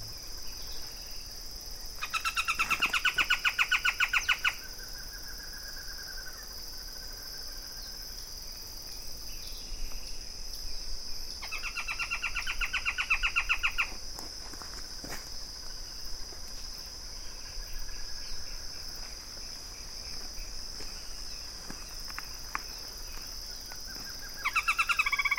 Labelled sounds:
Black-banded Crake (Laterallus fasciatus)
- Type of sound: song